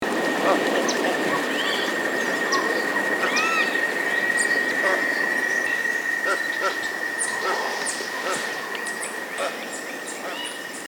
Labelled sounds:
American White Ibis (Eudocimus albus)
- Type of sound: call
- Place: Rio Guanabano, Chiriqui Province, Panama
- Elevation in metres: 0
- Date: 2009-03-22 17:30
- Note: quiet calls given by a pair of birds flying by; heavily amplified